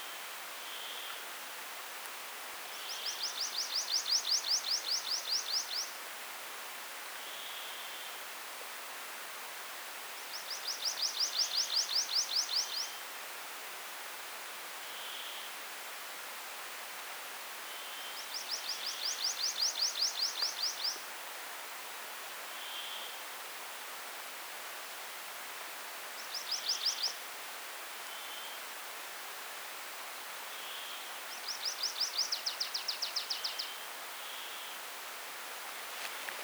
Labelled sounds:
Tree Pipit (Anthus trivialis)
- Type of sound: song